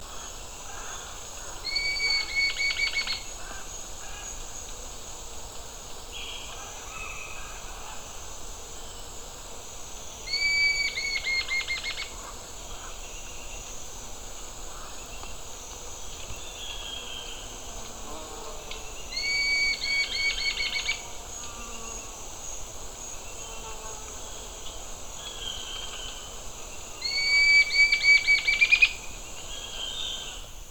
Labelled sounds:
Curve-billed Scythebill (Campylorhamphus procurvoides)
- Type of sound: song
- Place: Presidente Figueiredo area, Amazonas, Brazil
- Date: 2006-07-18 10:00
- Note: ID certainty 100%. (Archiv. tape 392 side A track 10 seq. A)